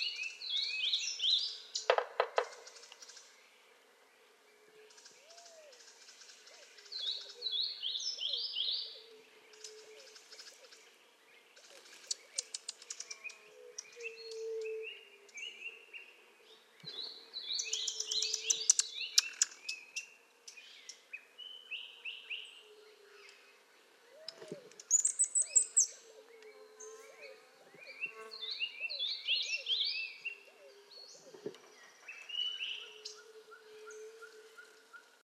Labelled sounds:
Red-breasted Chat (Granatellus venustus)
- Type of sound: song